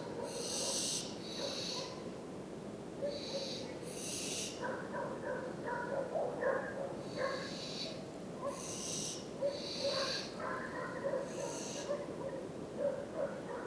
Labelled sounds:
Western Barn Owl (Tyto alba)